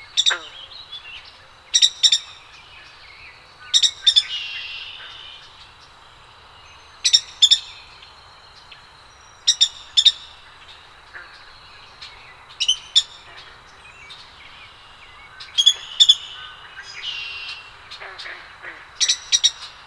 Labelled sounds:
Virginia Rail (Rallus limicola)
- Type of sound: call